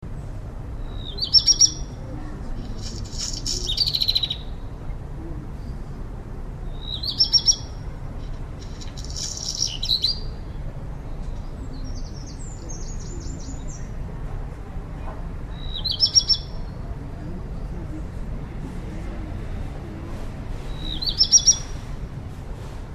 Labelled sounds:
Black Redstart (Phoenicurus ochruros)
- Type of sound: song
- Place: Parque do Bom Jesus (near Braga), Braga, Braga, Portugal
- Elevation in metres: 400
- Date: 2017-09-25 12:16